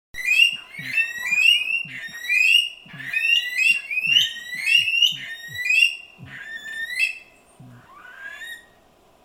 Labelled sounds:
White-throated Rail (Dryolimnas cuvieri)
- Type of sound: duet, song
- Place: Vohiparara Section, Ranomafana National Park, Madagascar
- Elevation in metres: 1100
- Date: 2019-11-06 8:20